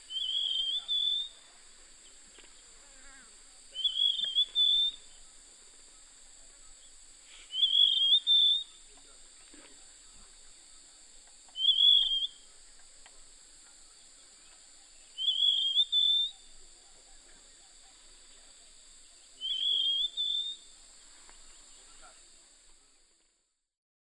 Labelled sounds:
Grey Tit-Flycatcher (Myioparus plumbeus)
- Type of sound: song